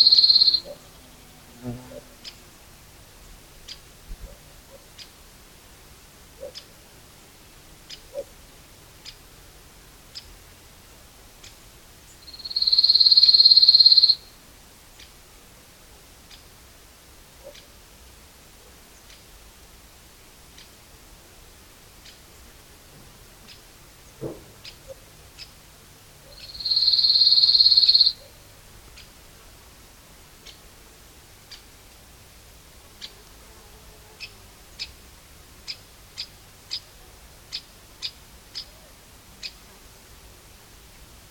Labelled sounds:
Cirl Bunting (Emberiza cirlus)
- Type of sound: song